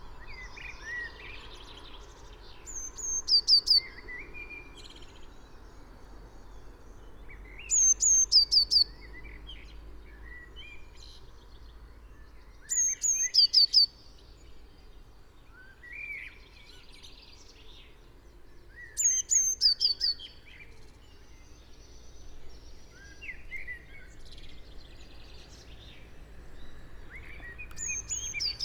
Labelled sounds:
Eurasian Blue Tit (Cyanistes caeruleus)
- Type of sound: song
- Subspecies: obscurus
- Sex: male
- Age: adult
- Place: Ryedale District (near Helperthorpe), North Yorkshire, England, United Kingdom
- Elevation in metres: 80
- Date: 2022-04-13 06:43
- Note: Blue tit song ... not edited ... background noise